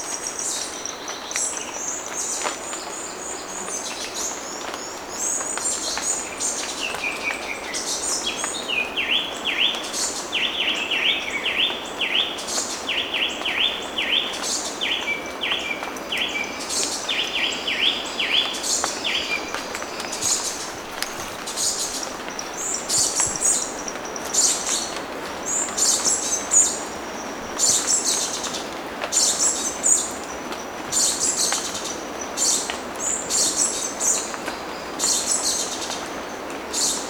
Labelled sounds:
Ochre-breasted Tanager (Chlorothraupis stolzmanni)
- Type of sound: song